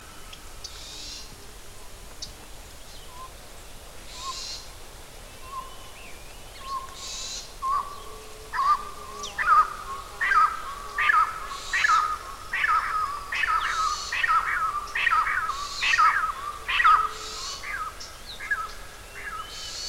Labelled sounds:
Long-tailed Wood Partridge (Dendrortyx macroura)
- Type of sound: song
- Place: Volcán del Fuego, Jalisco, Mexico
- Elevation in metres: 1200
- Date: 2002-03-26 07:00
- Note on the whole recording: ID certainty 100%. (Archiv. tape 142 side A track 18 seq. A)